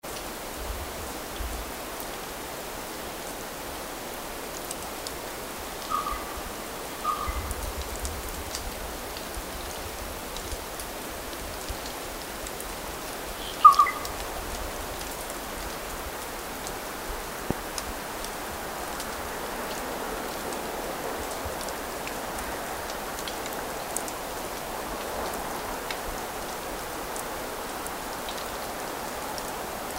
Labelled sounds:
Northern Raven (Corvus corax)
- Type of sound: call
- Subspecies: principalis
- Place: New Found Gap, North Carolina, United States
- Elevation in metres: 1800
- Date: 2011-01-19
- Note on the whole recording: A very strange call from this bird. Not seen but three were seen in the area, American Crow was also seen. On a different occasion one was seen doing this exact call in the same area